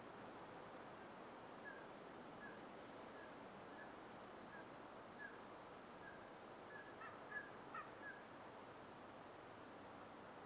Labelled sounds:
Common Scoter (Melanitta nigra)
- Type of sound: nocturnal flight call
- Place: Dunkerque, Nord, Hauts-de-France, France
- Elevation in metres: 10
- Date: 2020-04-03 04:14